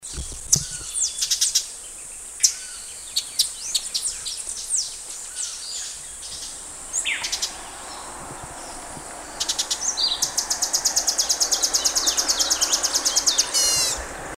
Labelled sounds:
Golden-hooded Tanager (Stilpnia larvata)
- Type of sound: call, song
- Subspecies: franciscae
- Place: Rincon, Puntarenas, Costa Rica
- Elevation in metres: 0
- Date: 2012-07-03
- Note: Two birds on the slope above the mangroves